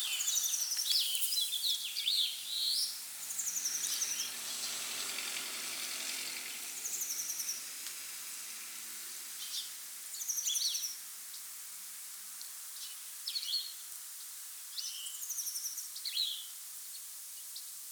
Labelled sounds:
Cassin's Vireo (Vireo cassinii)
- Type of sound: song
- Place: Reno, Washoe County, Nevada, United States
- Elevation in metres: 2700
- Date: 2023-05-07 07:30